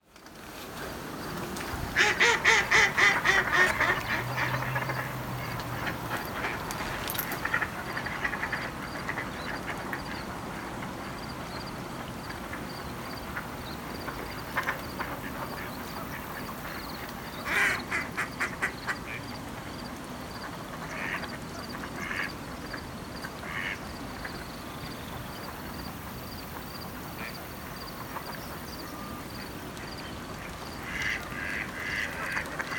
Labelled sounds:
Mallard (Anas platyrhynchos)
- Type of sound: call, song
- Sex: female, male
- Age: adult
- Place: S Cape May Meadows, Cape May Cty, New Jersey, United States
- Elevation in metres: 0
- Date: 2019-10-21 14:20
- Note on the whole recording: Same birds as XC536892